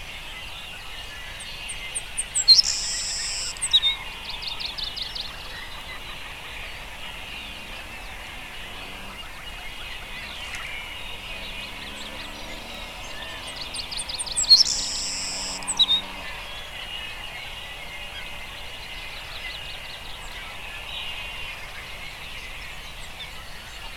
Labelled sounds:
Savannah Sparrow (Passerculus sandwichensis)
- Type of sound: song